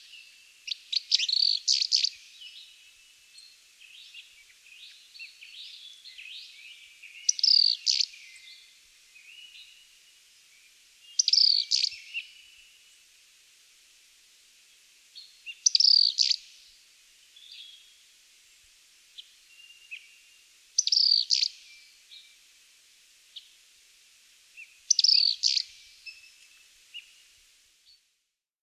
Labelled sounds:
Yellow-billed Tit-Tyrant (Anairetes flavirostris)
- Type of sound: dawn song